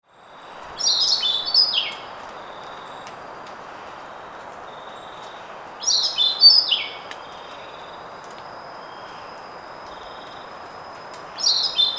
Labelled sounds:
Black-headed Nightingale-Thrush (Catharus mexicanus)
- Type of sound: song
- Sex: male
- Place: Cusuco National Park, Honduras
- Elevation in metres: 1600
- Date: 2016-06-12 17:30